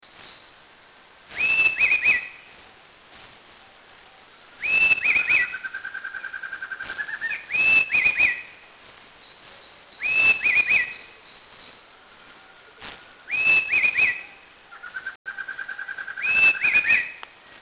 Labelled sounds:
White-breasted Wood Wren (Henicorhina leucosticta)
- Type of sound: song
- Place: Pipeline Road, Colon, Panama
- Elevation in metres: 30
- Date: 2012-05-05
- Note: short song after playback